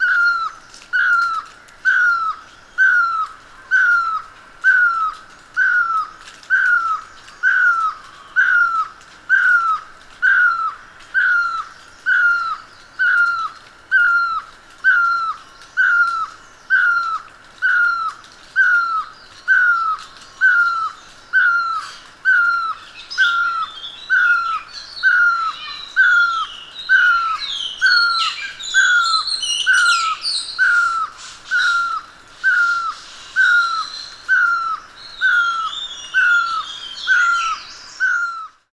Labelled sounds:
Great Barbet (Psilopogon virens)
- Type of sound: song